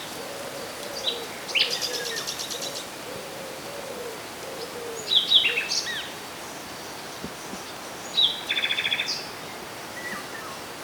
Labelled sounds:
Common Nightingale (Luscinia megarhynchos)
- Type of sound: song
- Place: Vila Nova de Cacela (near Tavira), Vila Real de Santo António, Faro, Portugal
- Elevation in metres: 0
- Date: 2019-05-04 19:56